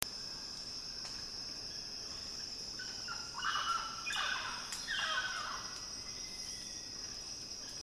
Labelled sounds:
Southern Mealy Amazon (Amazona farinosa)
- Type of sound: Call
- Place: Explorer's Inn, Tambopata, Peru
- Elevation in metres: 100